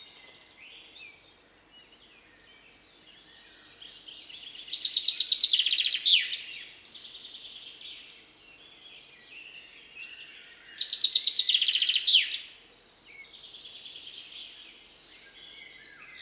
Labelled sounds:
Common Chaffinch (Fringilla coelebs)
- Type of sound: song